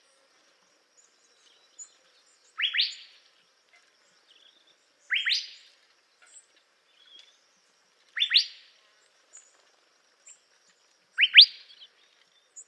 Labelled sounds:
Curve-billed Thrasher (Toxostoma curvirostre)